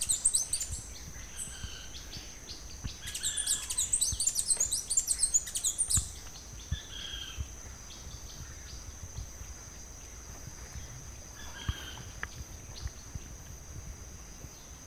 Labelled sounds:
Pearly-breasted Conebill (Conirostrum margaritae)
- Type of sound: song